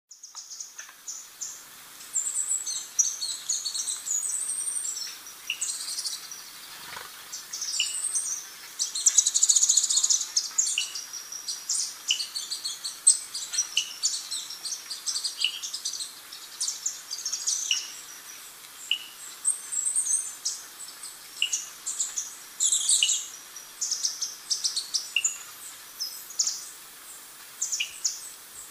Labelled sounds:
Handsome Flycatcher (Nephelomyias pulcher)
- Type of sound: begging call, call
- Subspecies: pulcher
- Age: adult, juvenile
- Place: Esmeraldas: San Vicente Alto, Cordillera de Lachas, Cotacachi-Cayapas Ecological Reserve, Ecuador
- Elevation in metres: 1750